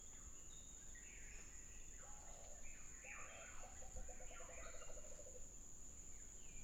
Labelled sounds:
Island Bronze-naped Pigeon (Columba malherbii)
- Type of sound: song
- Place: Pico Papagaio, Principe, Sao Tome
- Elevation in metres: 600
- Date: 2013-04-13 11:30
- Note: This species was only noted at elevations above 500 m on Principe. Two individuals were calling from high canopy on steep slope